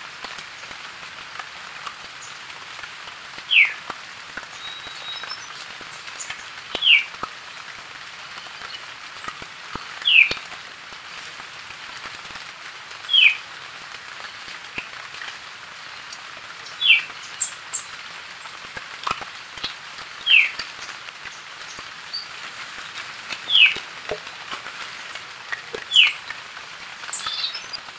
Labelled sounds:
Veery (Catharus fuscescens)
- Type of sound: song